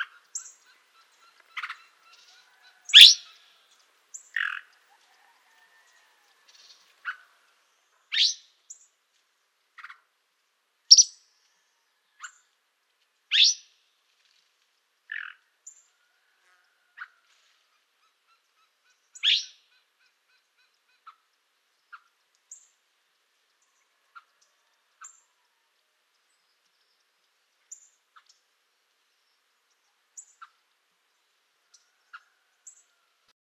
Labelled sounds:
Blue Mockingbird (Melanotis caerulescens)
- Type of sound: song